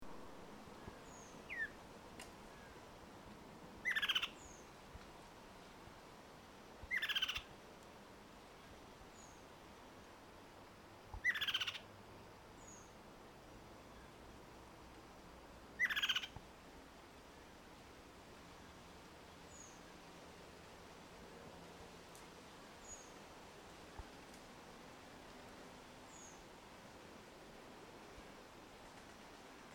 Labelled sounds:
Large-billed Antwren (Herpsilochmus longirostris)
- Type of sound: call
- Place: Santa Helena, Paraná, Brazil
- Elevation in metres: 220
- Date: 2020-05-21 09:38